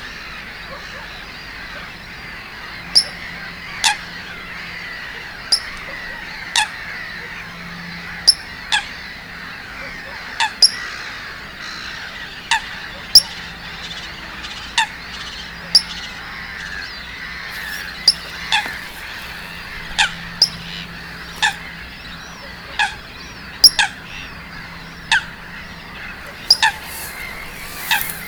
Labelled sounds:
Eurasian Coot (Fulica atra)